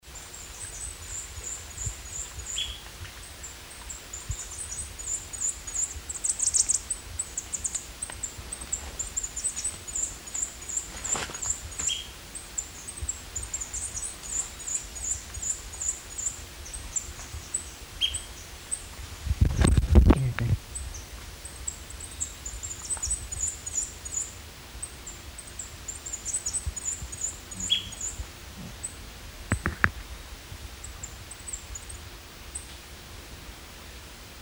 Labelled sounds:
Blue-winged Mountain Tanager (Anisognathus somptuosus)
- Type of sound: call, song
- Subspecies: somptuosus
- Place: Zamora-Chinchipe: Filo de Chumbiriatza, tepui 4.5 km SW Las Orchideas, above "Cabañas Yankuam", Nangaritza Valley, Ecuador
- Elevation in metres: 1600
- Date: 2008-02-11 06:47